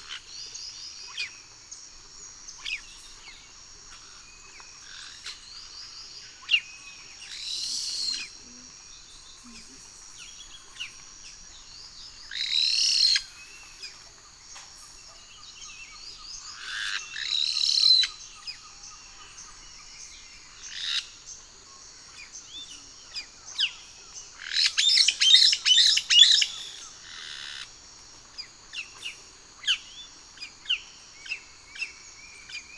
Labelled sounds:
Black-headed Parrot (Pionites melanocephalus)
- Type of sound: call